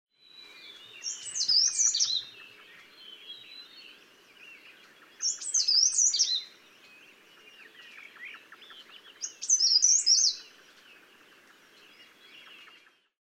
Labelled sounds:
Grey-hooded Warbler (Phylloscopus xanthoschistos)